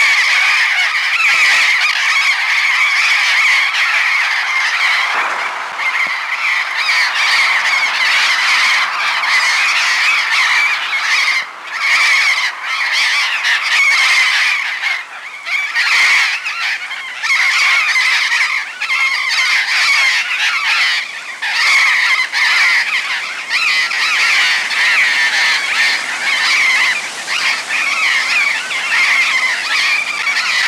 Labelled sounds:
Burrowing Parrot (Cyanoliseus patagonus)